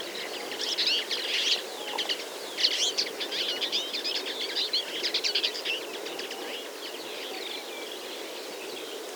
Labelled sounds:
Twite (Linaria flavirostris)
- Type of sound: flight call
- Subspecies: korejevi
- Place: unknown steppe lake, Kazakhstan
- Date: 2011-04-30